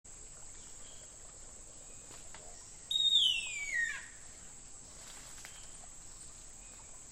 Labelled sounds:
Solitary Cacique (Cacicus solitarius)
- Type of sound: call
- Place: Inírida, Guainía, Colombia
- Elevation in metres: 90
- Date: 2017-02-14 09:00
- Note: In secondary forest along the stream